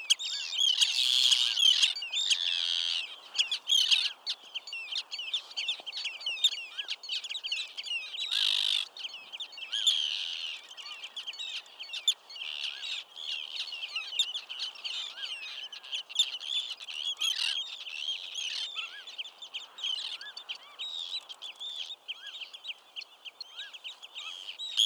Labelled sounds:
Arctic Tern (Sterna paradisaea)